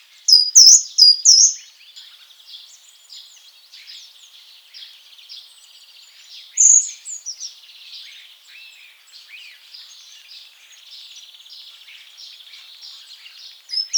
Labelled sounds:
Short-toed Treecreeper (Certhia brachydactyla)
- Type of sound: call, dawn song, song
- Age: adult
- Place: Egelsee, near Hofstetten, Landsberg/Lech, Oberbayern, Bayern, Germany
- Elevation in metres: 650
- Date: 2016-03-20 05:57